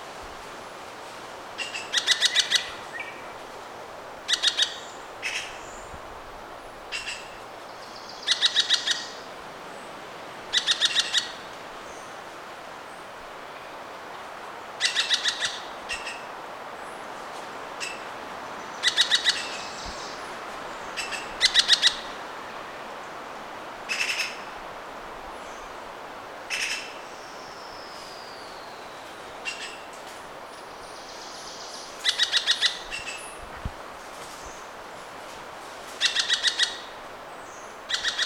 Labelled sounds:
Tufted Jay (Cyanocorax dickeyi)
- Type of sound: call